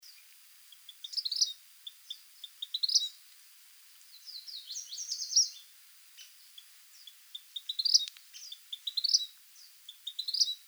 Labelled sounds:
Vermilion Flycatcher (Pyrocephalus obscurus)
- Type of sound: call, song
- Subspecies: flammeus
- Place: San Bernardino National Wildlife Refuge, Cochise County, Arizona, United States
- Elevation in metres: 1100
- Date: 2010-03-30 08:49